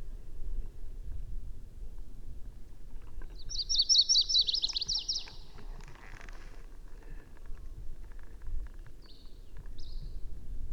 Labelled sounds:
Virginia's Warbler (Leiothlypis virginiae)
- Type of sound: song